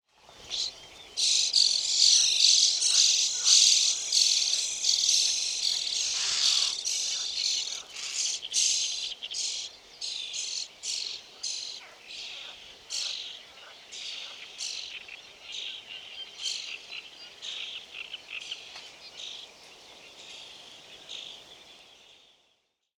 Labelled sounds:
Common Starling (Sturnus vulgaris)
- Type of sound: begging call
- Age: nestling
- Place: Svalovychi, Lyubeshivs'kyi district, Volyn Oblast, Ukraine
- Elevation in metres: 140
- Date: 2023-05-17 11:15
- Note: At nest, inside a tree. High-pass filtered. sd702 + pro mini parabolic (aom5024)